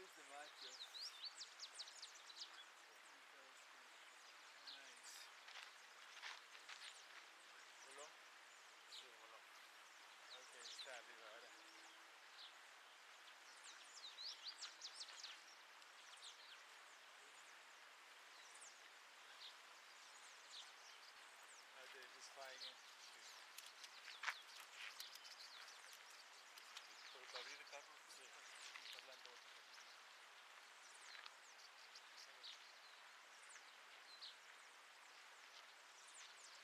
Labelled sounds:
Chestnut-throated Seedeater (Sporophila telasco)
- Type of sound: song